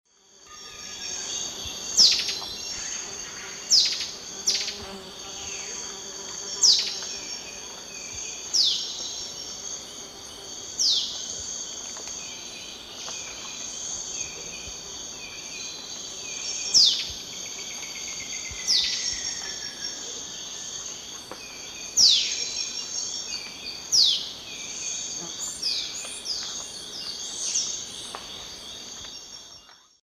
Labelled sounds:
Fulvous Shrike-Tanager (Lanio fulvus)
- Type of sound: alarm call, call
- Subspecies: peruvianus
- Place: Sucumbíos: 'La Selva Jungle Lodge', n bank Río Napo, Ecuador
- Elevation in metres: 220